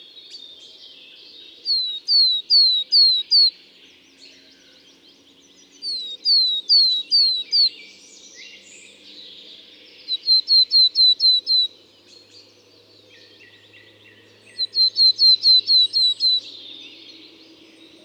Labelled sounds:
Willow Tit (Poecile montanus)
- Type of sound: song
- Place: Valles pagasts, Latvia
- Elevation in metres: 50
- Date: 2006-05-11 05:36